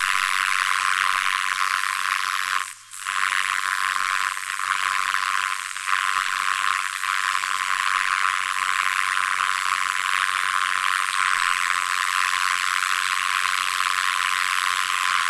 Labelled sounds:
Roesel’s Bush-cricket (Roeseliana roeselii)
- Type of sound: calling song
- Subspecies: roeselii
- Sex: male
- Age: adult
- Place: Kiev and Cherkaska Oblast, Kanev, Forest Reserve, Ukraine
- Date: 1996-06-21 12:40
- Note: Filename: mero9604.wav; light: in sunlight?; tape no.: S1/1996A